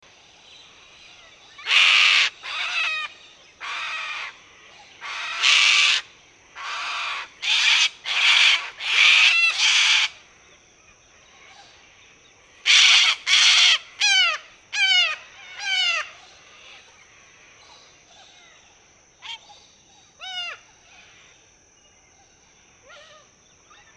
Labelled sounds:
Little Corella (Cacatua sanguinea)
- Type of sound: call
- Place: Lake Hattah, Hattah-Kulkyne National Park, Victoria, Australia
- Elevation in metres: 50
- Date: 2016-01-17 19:10
- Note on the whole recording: calls from a small group of birds near a large, mixed-species roost at the edge of a large lake